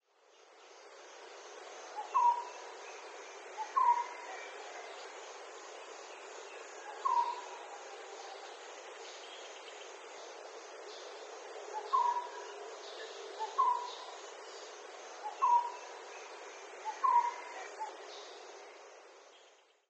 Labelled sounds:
Lineated Barbet (Psilopogon lineatus)
- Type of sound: call
- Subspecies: hodgsoni
- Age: adult
- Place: Timah Tasoh Dam, Perlis, Malaysia
- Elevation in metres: 30
- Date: 2023-01-24 08:30